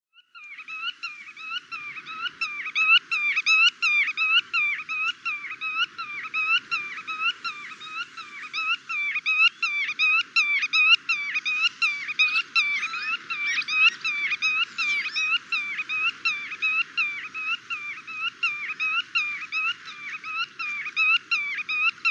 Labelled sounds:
Black-tailed Godwit (Limosa limosa)
- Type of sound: song